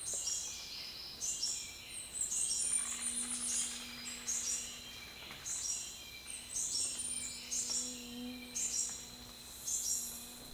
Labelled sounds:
Chestnut-capped Brushfinch (Arremon brunneinucha)